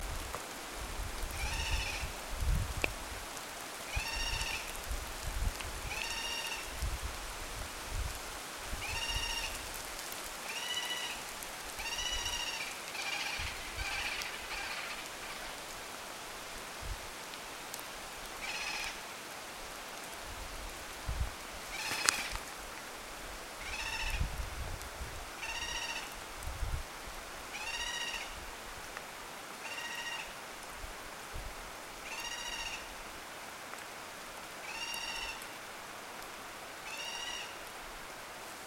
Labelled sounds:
Austral Parakeet (Enicognathus ferrugineus)
- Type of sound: call
- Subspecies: ferrugineus
- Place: Ushuaia, Tierra del Fuego, Argentina
- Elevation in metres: 23
- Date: 2018-03-18 14:17
- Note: Calls of perched bird. Two birds present in Nothofagus forest adjacent to lake